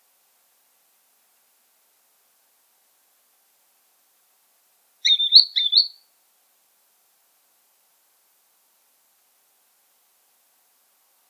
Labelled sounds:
Green Sandpiper (Tringa ochropus)
- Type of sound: flight call, nocturnal flight call
- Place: Arnhem, Arnhem, Gelderland, Netherlands
- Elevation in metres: 10
- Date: 2019-08-22 00:44